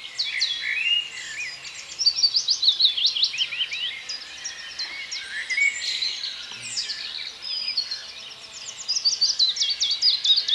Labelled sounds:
Willow Warbler (Phylloscopus trochilus)